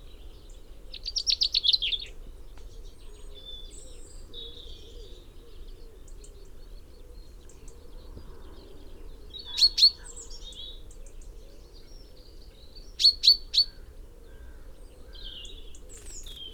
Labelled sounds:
Common Chaffinch (Fringilla coelebs)